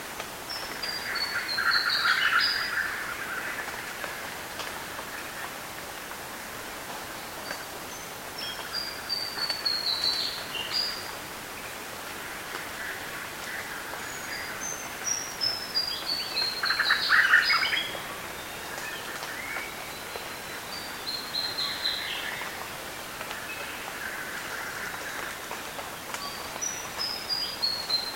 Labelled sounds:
Olive Sunbird (Cyanomitra olivacea)
- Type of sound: song
- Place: Suni camp, Chita Forest, southern Udzungwa Scarp, Tanzania
- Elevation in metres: 1502
- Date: 2019-07-20 07:15